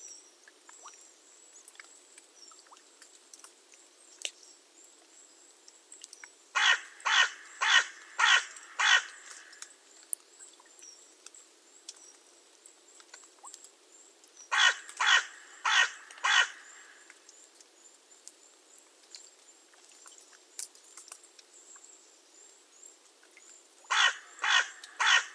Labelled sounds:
Hooded Crow (Corvus cornix)
- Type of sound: call